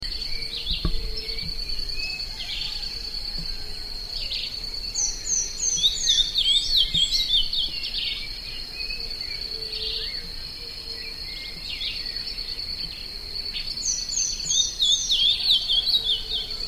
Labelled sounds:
Ultramarine Grosbeak (Cyanoloxia brissonii)
- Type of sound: song
- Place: Rio da Prata, Vila Flores, Rio Grande do Sul, Brazil
- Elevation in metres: 330
- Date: 2008-12-02